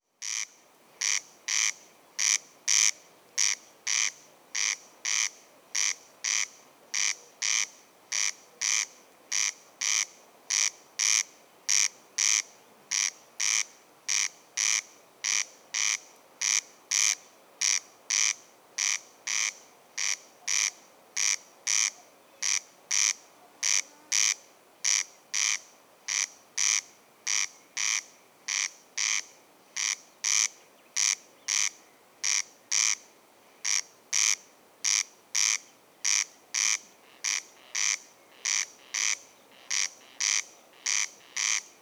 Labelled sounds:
Corn Crake (Crex crex)
- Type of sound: song
- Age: adult
- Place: Gmina Wyry (near Gostyn), Mikołów County, Silesian Voivodeship, Poland
- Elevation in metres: 240
- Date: 2023-05-29 21:00
- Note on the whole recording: Meadow surrounded by forest